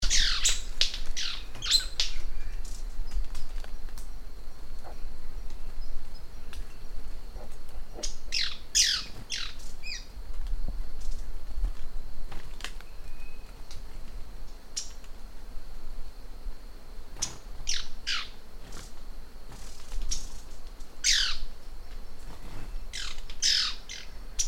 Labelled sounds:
White-bearded Manakin (Manacus manacus)
- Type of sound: call
- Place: Reserva Ecológica de Guapi Açu (REGUA), RJ, Brazil
- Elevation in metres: 30
- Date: 2014-08-15 09:50
- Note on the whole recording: Churring sounds and wing snaps from birds apparently near display grounds in secondary forest about 2-3m above the ground, about 10m from mic